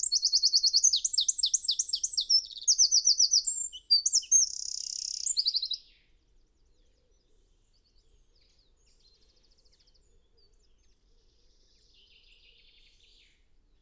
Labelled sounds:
Eurasian Wren (Troglodytes troglodytes)
- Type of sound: song